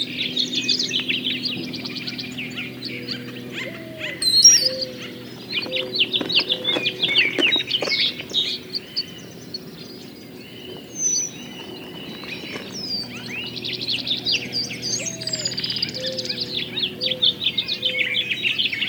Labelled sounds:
Lark Sparrow (Chondestes grammacus)
- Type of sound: song